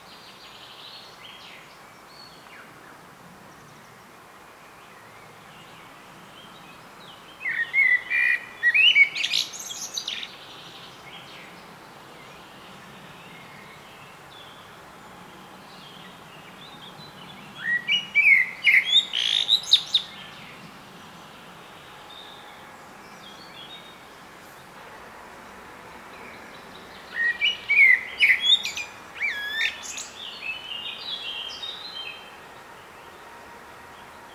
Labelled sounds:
Common Blackbird (Turdus merula)
- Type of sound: song